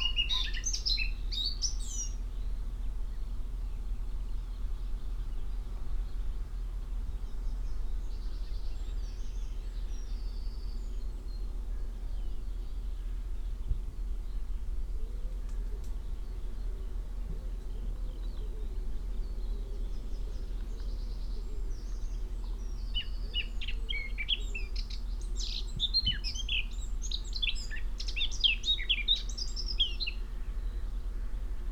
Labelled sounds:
Eurasian Blackcap (Sylvia atricapilla)
- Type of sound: song